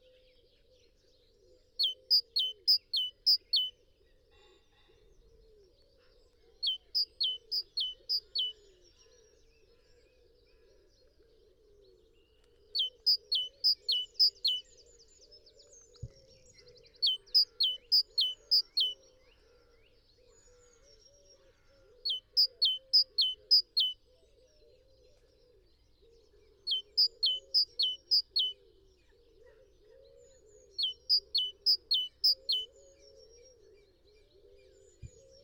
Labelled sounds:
Great Tit (Parus major)
- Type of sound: song